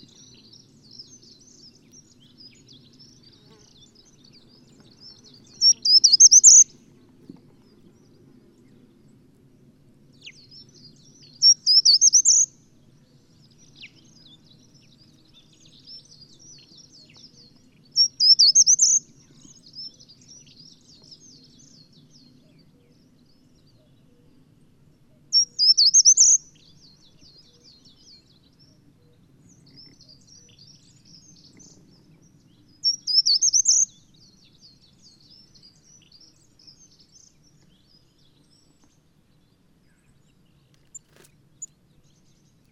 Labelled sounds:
Short-toed Treecreeper (Certhia brachydactyla)